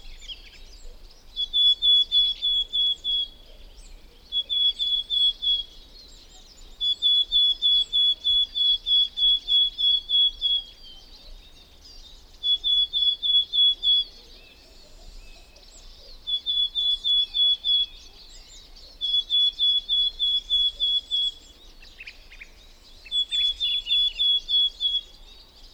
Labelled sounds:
Willow Tit (Poecile montanus)
- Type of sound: song